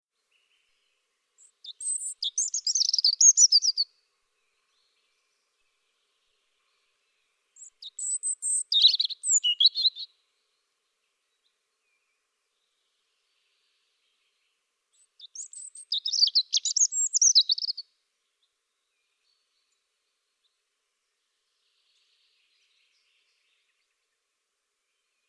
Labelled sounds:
European Robin (Erithacus rubecula)
- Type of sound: Song
- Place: Tivedens National Park, Västergötland, Sweden
- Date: 2008-04-19